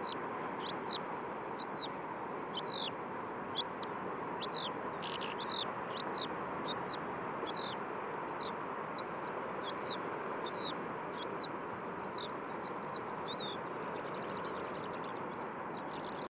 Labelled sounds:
Mediterranean Short-toed Lark (Alaudala rufescens)